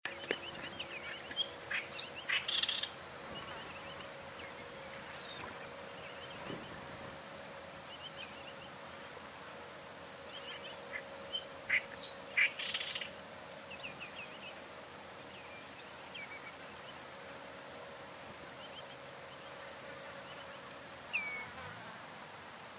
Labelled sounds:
Clamorous Reed Warbler (Acrocephalus stentoreus)
- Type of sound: song
- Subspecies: brunnescens
- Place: Ash Sharqiyah South Governorate, Oman
- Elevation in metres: 0
- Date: 2018-03-26 16:14
- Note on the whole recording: Aeroplane filtered out